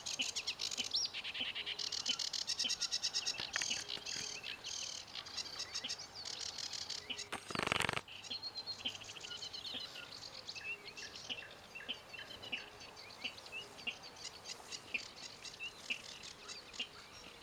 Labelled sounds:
Water Rail (Rallus aquaticus)
- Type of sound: song